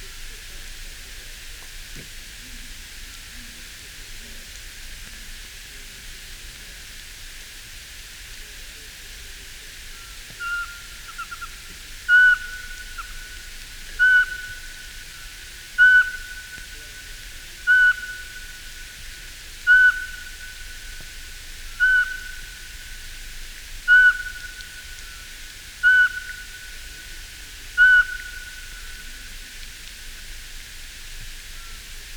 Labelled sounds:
Eurasian Pygmy Owl (Glaucidium passerinum)
- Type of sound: song